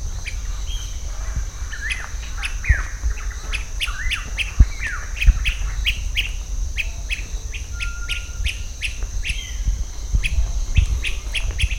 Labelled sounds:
Brown-crested Flycatcher (Myiarchus tyrannulus)
- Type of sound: call